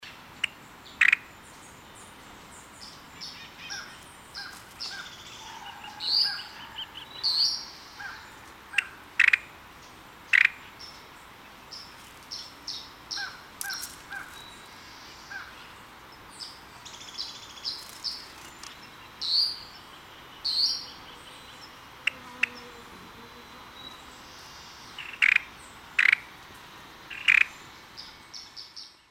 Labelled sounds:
Ochre-faced Tody-Flycatcher (Poecilotriccus plumbeiceps)
- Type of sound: call, song
- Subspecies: plumbeiceps
- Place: Teresopolis. Alto da Posse, Brazil
- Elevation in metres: 1300
- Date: 2001-03-13 09:51
- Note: Edge of montane secondary growth. Two birds moving about in bushes beside the road